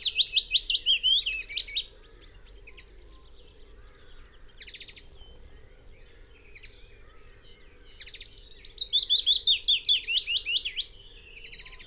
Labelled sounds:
Willow Warbler (Phylloscopus trochilus)
- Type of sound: song